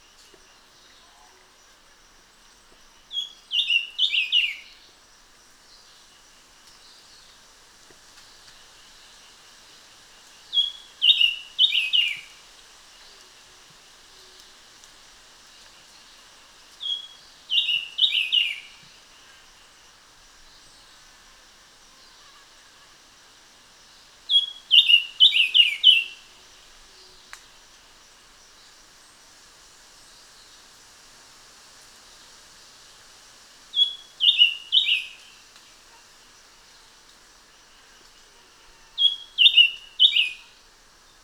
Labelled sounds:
Rose-throated Tanager (Piranga roseogularis)
- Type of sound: song